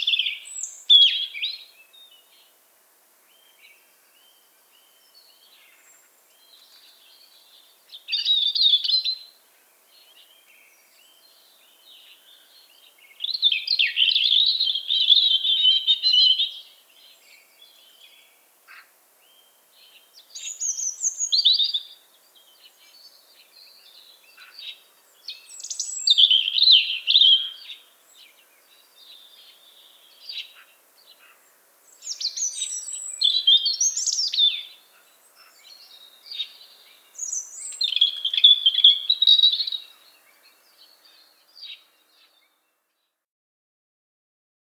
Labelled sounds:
European Robin (Erithacus rubecula)
- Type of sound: song